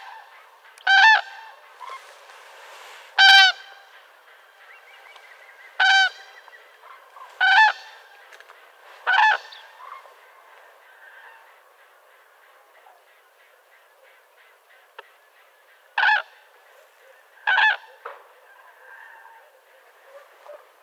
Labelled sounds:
Common Crane (Grus grus)
- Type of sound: flight call